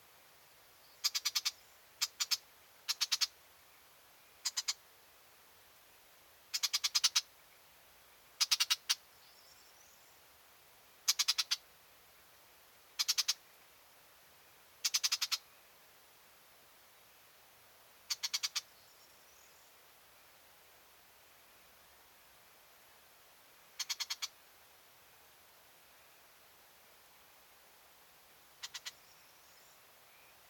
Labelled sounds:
Woodchat Shrike (Lanius senator)
- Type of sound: call